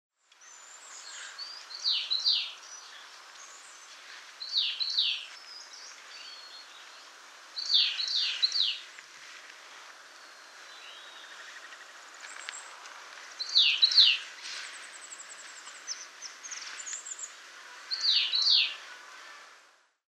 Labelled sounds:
Rufous-vented Tit (Periparus rubidiventris)